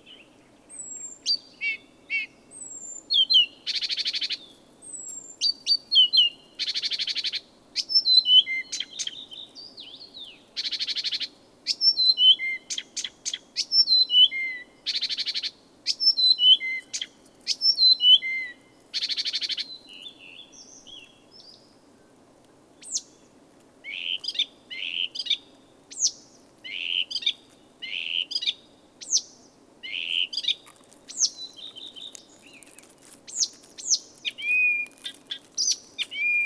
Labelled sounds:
Blyth's Reed Warbler (Acrocephalus dumetorum)